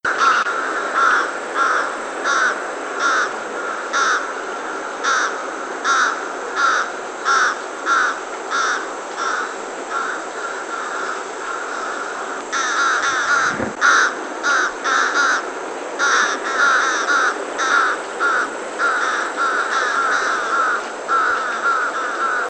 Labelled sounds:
Slender-billed Crow (Corvus enca)
- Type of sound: call
- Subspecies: compilator
- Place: Sarawak; Sri Aman Division, Batang Ai National Park, Lubang Baya field station, Malaysia
- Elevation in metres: 150
- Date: 2017-10-10 11:00
- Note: flying over forest Field Number: SWK2017 JRS 206